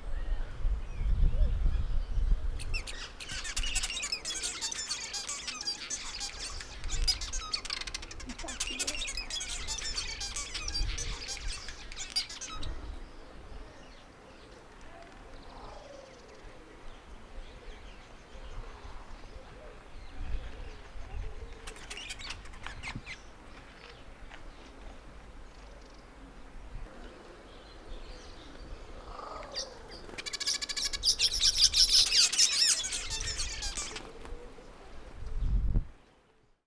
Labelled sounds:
Lesser Masked Weaver (Ploceus intermedius)
- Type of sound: song